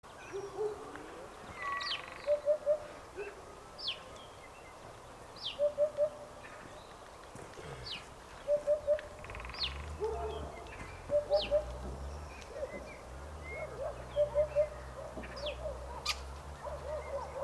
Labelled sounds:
Syrian Woodpecker (Dendrocopos syriacus)
- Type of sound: drumming
- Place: Lerik, Ardabil Province, Azerbaijan
- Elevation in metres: 2200
- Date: 2019-04-09 06:00